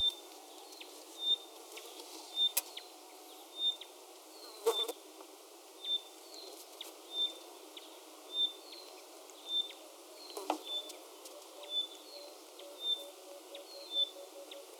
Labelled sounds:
Pygmy Batis (Batis perkeo)
- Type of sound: song
- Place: Kilalinda, Tsavo, Makueni County, Kenya
- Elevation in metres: 550
- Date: 2023-01-03 11:01
- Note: Bird calling from tall bush; responded to playback but not well seen. Recording amplified and noise below 300 kHz removed using Audacity